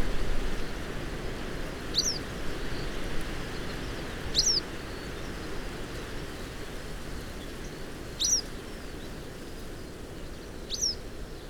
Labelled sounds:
Western Yellow Wagtail (Motacilla flava)